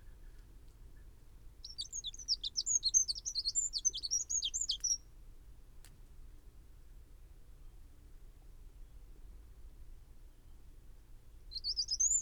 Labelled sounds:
Eurasian Wren (Troglodytes troglodytes)